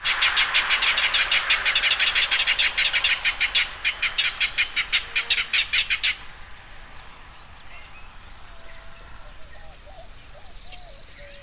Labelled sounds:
Ridgway's Rail (Rallus obsoletus)
- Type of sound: call
- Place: Manzanillo Airport Marshes, Colima, Mexico
- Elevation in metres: 0
- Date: 2002-03-27 18:00
- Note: ID certainty 90%. (Archiv. tape 143 side A track 17 seq. A)